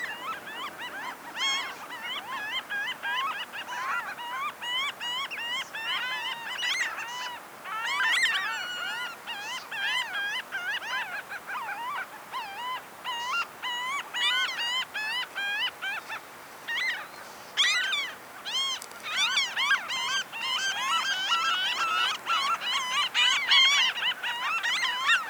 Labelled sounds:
Franklin's Gull (Leucophaeus pipixcan)
- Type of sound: call